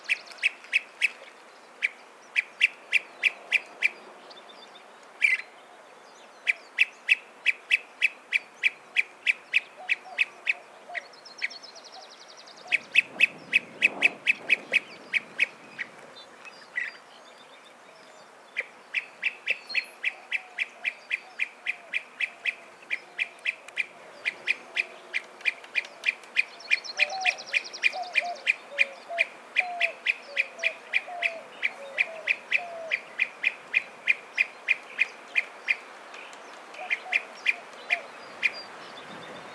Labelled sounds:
Brown-crested Flycatcher (Myiarchus tyrannulus)
- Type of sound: call
- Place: Coon Bluff, Maricopa Co., AZ, United States
- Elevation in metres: 420
- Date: 2015-04-29 08:00
- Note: Gain was turned up part way through recording. Same individual as XC284195. High pass filter ran and amplified